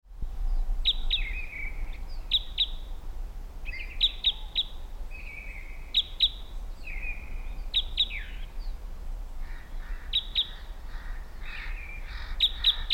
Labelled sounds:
Red Crossbill (Loxia curvirostra)
- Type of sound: flight call
- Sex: male
- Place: Gmina Lipowiec Kościelny, mławski, mazowieckie, Poland
- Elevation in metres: 170
- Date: 2017-03-08 09:00
- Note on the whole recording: Adult male of type X. In coniferous woods - pine and spruce